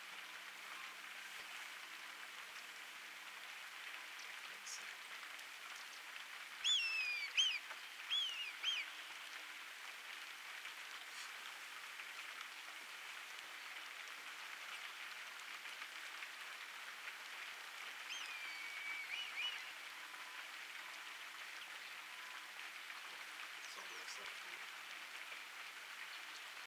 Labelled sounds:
Red Kite (Milvus milvus)
- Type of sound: flight call